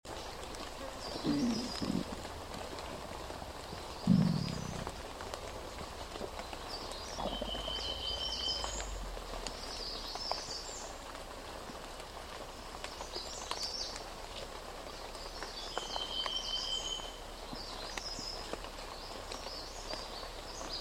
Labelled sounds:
Slaty Robin (Peneothello cyanus)
- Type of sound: call
- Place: Rondon Ridge, Mount Hagen, Dei District, Western Highlands Province, Papua New Guinea
- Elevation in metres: 1600
- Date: 2014-07-06 07:00
- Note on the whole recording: Wet and misty, this was one of the only species calling in the forest, with noisy Island Leaf Warblers around. This is a typical call